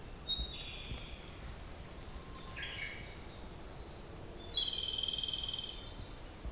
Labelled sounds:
Japanese Robin (Larvivora akahige)
- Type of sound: song
- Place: Forest west of Lake Onneto, near Nemuro, Hokkaido, Japan
- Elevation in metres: 40
- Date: 2012-05-23
- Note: We identified all the birds by voice but did not see any of them. The wren is an old-world winter wren, not the one that occurs in eastern North America